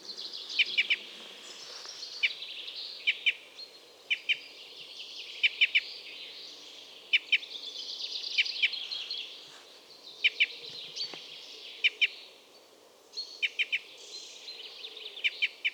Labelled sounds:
Red Crossbill (Loxia curvirostra)